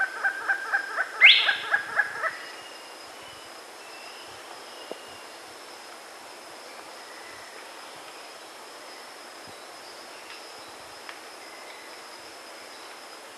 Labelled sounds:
White-collared Kite (Leptodon forbesi)
- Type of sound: song